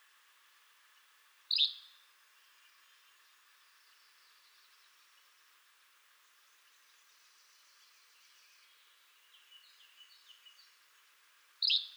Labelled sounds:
Yellow-bellied Flycatcher (Empidonax flaviventris)
- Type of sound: song